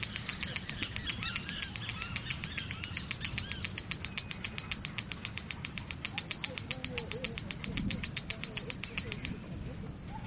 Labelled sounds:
Wren-like Rushbird (Phleocryptes melanops)
- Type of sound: beak sound